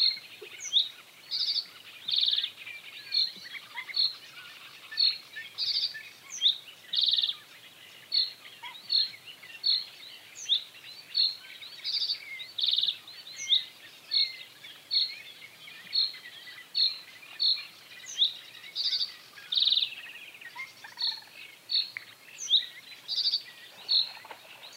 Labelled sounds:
Little Crake (Zapornia parva)
- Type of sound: female song